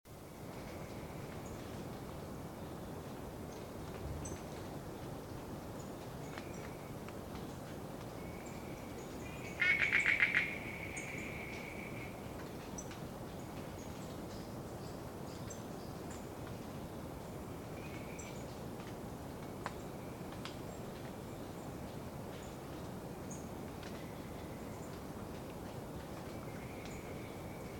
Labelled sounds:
Common Bush Tanager (Chlorospingus flavopectus)